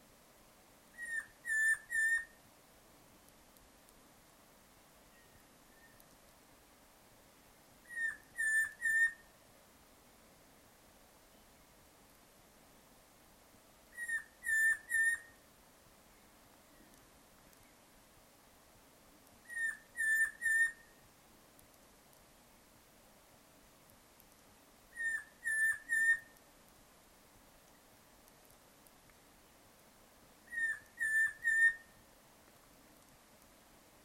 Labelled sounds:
Rufous-faced Antpitta (Grallaria erythrotis)
- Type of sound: song